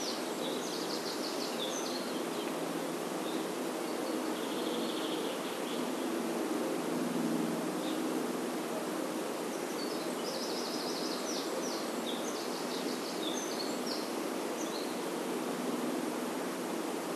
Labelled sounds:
Common Cuckoo (Cuculus canorus)
- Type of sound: trillern